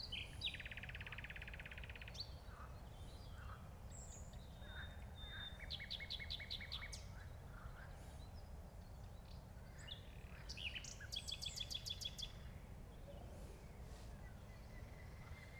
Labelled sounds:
Common Nightingale (Luscinia megarhynchos)
- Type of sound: song
- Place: Arrondissement Sint-Niklaas (near Kruibeke), East Flanders, Flanders, Belgium
- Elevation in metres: 0
- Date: 2024-04-13 19:30